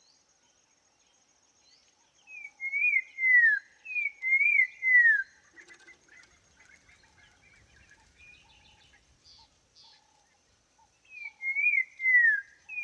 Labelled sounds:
Black-crowned Tchagra (Tchagra senegalus)
- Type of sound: song